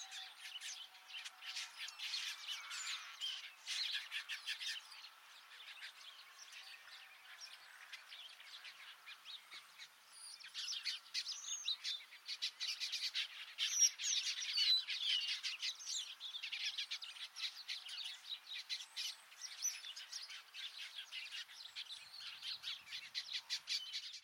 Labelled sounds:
Red-billed Quelea (Quelea quelea)
- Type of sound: call